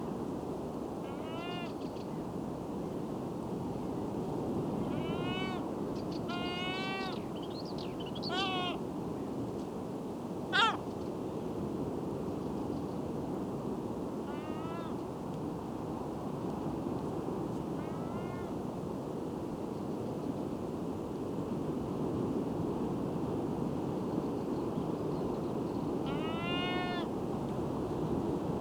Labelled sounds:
Yellow-legged Gull (Larus michahellis)
- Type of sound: flight call
- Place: Le Grau du Roi, France
- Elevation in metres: 0
- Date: 2018-03-31 07:00